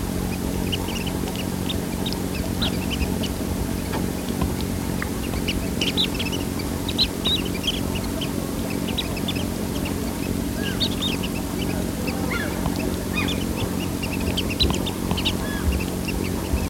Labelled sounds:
Western Sandpiper (Calidris mauri)
- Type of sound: call